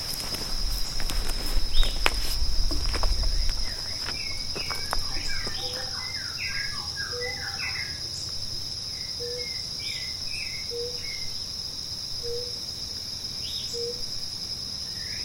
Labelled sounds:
Black-bellied Wren (Pheugopedius fasciatoventris)
- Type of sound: song